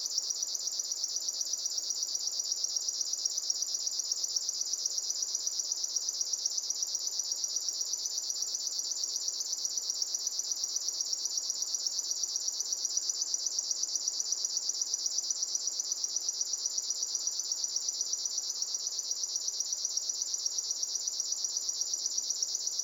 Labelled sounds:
River Warbler (Locustella fluviatilis)
- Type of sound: song